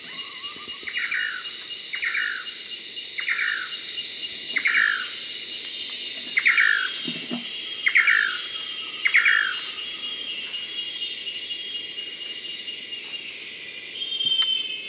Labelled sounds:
Blue-backed Manakin (Chiroxiphia pareola)
- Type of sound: call
- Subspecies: regina
- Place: Machadinho d'Oeste, Rondônia, Brazil
- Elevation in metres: 120
- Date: 2023-09-24 08:00